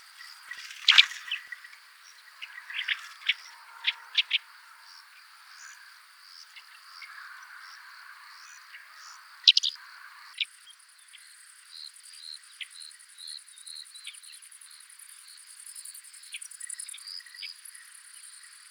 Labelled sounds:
Greater Short-toed Lark (Calandrella brachydactyla)
- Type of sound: alarm call
- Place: Orbetello, Provincia di Grosseto, Toscana, Italy
- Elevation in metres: 0
- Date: 2014-06-04 21:00